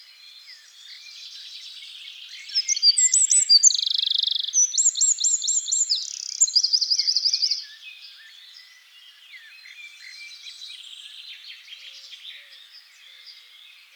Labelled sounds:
Eurasian Wren (Troglodytes troglodytes)
- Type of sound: song
- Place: Landkreis Vorpommern-Greifswald (near Behrenhoff), Mecklenburg-Vorpommern, Germany
- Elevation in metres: 40
- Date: 2021-04-18 11:50